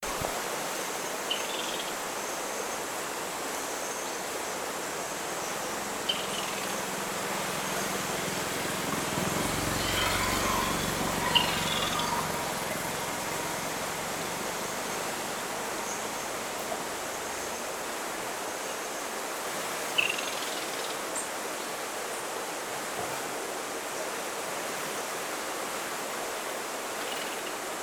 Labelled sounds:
Bay Wren (Cantorchilus nigricapillus)
- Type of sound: call
- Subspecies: schottii
- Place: Reserva Natural Cañon del Río Claro “ El Refugio”, Antioquia, Colombia
- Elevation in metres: 440
- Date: 2018-07-24 12:07
- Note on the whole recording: Recordind modified wth noise redution